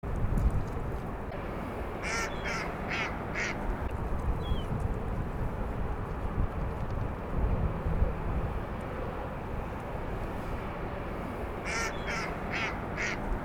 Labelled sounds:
Mallard (Anas platyrhynchos)
- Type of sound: call
- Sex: female
- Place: Cheboksary, gorod Cheboksary, Chuvashia, Russian Federation
- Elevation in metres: 150
- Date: 2013-11-12 11:30